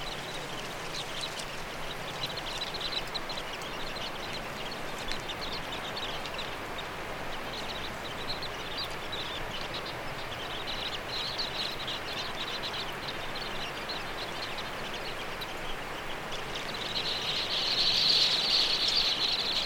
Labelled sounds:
Western Sandpiper (Calidris mauri)
- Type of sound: call